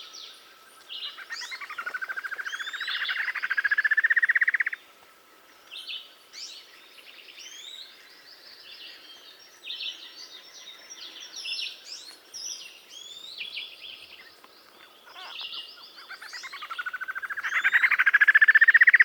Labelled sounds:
Pectoral Antwren (Herpsilochmus pectoralis)
- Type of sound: song